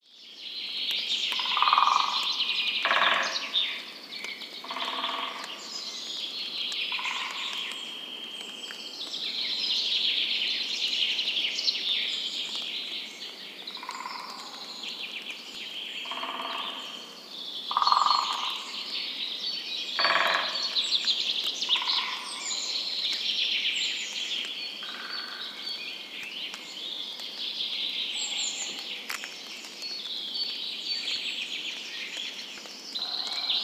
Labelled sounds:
Great Spotted Woodpecker (Dendrocopos major)
- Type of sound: drumming
- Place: Riesewohld, Dithmarschen, Schleswig-Holstein, Germany
- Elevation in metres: 45
- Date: 2012-03-18
- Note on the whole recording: In mixed dedicous forest. Several specimens drumming, one 'inveighing'. See also XC158358!